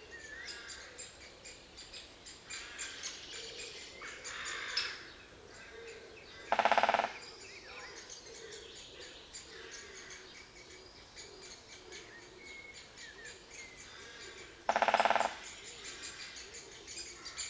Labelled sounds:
Great Spotted Woodpecker (Dendrocopos major)